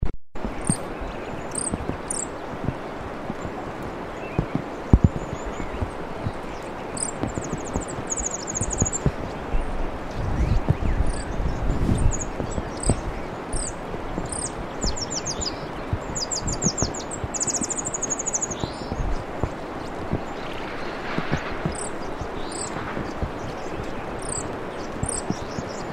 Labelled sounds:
Lemon-rumped Warbler (Phylloscopus chloronotus)
- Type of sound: call, song
- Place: Suran, Mandi, Himachal Pradesh, India
- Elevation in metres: 1000
- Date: 2017-10-05 07:30